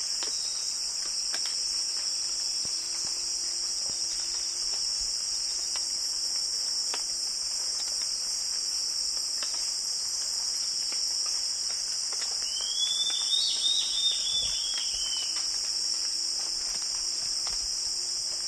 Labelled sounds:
Hairy-crested Antbird (Rhegmatorhina melanosticta)
- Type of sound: song